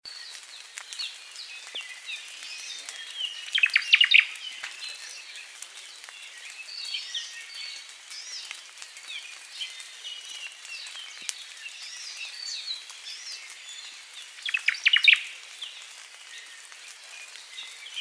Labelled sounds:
Omao (Myadestes obscurus)
- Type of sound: song
- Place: Hakalau NWR, E slope Mauna Kea, Hawai'i (Big Island), HA, United States
- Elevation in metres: 1900
- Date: 2016-04-07 09:00
- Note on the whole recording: Natural song from an unseen bird perched in midstory of native forest. Light rain